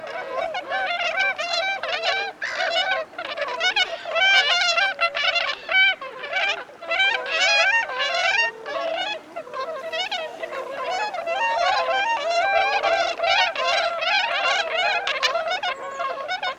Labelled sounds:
Tundra Swan (Cygnus columbianus)
- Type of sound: song
- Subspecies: bewickii
- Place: Bērzciems, Latvia
- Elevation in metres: 0
- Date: 2008-04-05 08:51
- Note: Resting flock on water